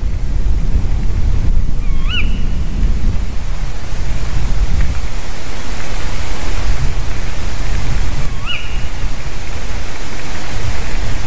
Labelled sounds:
Tawny Owl (Strix aluco)
- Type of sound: call